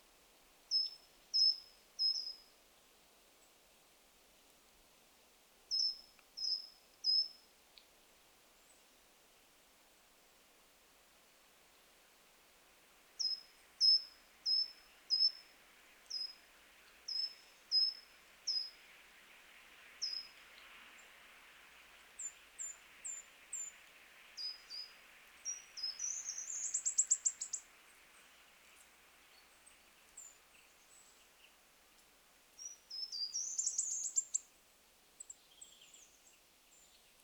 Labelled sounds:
Short-toed Treecreeper (Certhia brachydactyla)
- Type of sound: call, song
- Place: Gmina Ostrów, Ropczyce-Sędziszów County, Podkarpackie Voivodeship, Poland
- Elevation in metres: 200
- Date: 2021-03-14 12:00